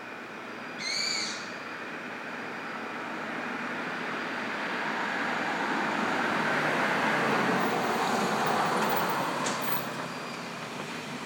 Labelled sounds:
Striped Owl (Asio clamator)
- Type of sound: call